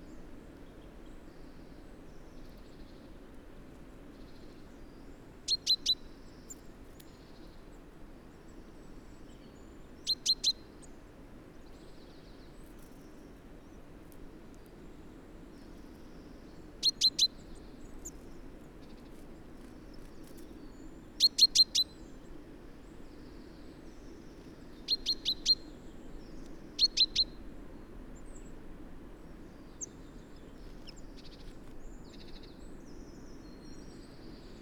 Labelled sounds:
Great Tit (Parus major)
- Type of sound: call